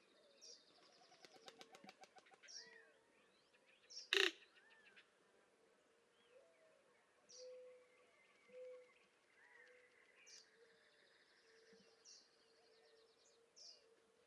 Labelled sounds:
Greater Roadrunner (Geococcyx californianus)
- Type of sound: bill rattle